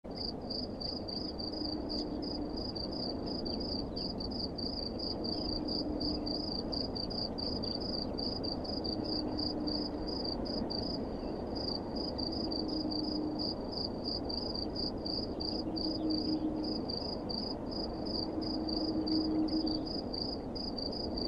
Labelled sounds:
Common Buttonquail (Turnix sylvaticus)
- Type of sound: song
- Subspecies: sylvaticus
- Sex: female
- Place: sidi moussa-oualidia, el jadida, marruecos, Morocco
- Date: 2017-06-23
- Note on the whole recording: Dos hembras de torillo cantando a la vez mientras delimitan las fronteras de sus territorios. Volví a repetir localidad en la parcela donde grabé el día 21 de junio pues se dio la peculiar circunstancia de que había dos hembras de torillo cantando a la vez pues sus territorios eran anexos. Coloqué dos grabadoras intentando que cada uno de los aparatos coincidieran cerca del cantadero de cada uno de los ejemplares. Por desgracia hay motores de gasolina cercanos que los lugareños utilizan para accionar bombas de agua con las que regar sus parcelas de cultivo, pero el audio tiene el suficiente interés ornitológico como para subirlo a la web aun con un fuerte filtraje el cual, por otra parte, no parece afectar al canto demasiado debido a su concreto rango de frecuencia sonora. El torillo andaluz tiene una interesante inversión en los papeles sexuales poco frecuente en las aves, ya que la hembra, que es más colorida y casi un tercio mayor que el macho, canta y defiende el territorio mientras que él es quien incuba y cuida de los polluelos